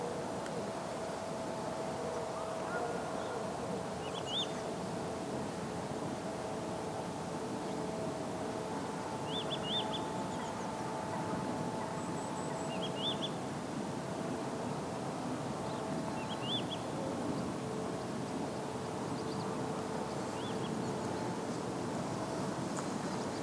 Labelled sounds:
Woodlark (Lullula arborea)
- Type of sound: flight call
- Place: Kalmthout, Antwerpen, Vlaanderen, Belgium
- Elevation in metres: 30
- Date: 2018-09-30 00:00